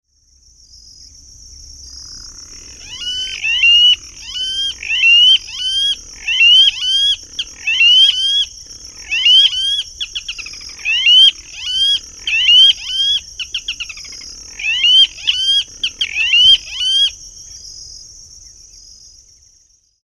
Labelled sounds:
Blackish Rail (Pardirallus nigricans)
- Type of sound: duet, song
- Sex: female, male
- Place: Queimados, Rio de Janeiro, Brazil
- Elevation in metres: 60
- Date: 2020-08-27 09:15